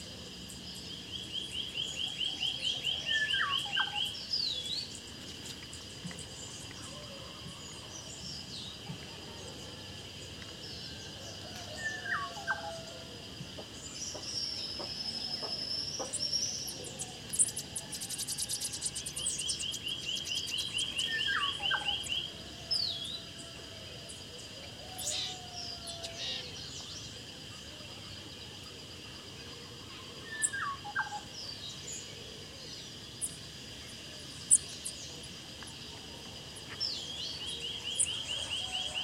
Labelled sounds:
Yellow-tufted Dacnis (Dacnis egregia)